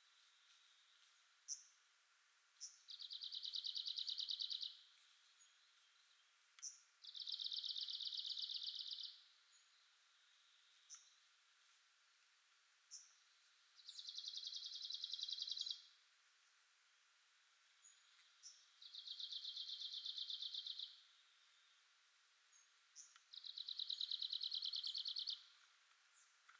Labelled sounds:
Arctic Warbler (Phylloscopus borealis)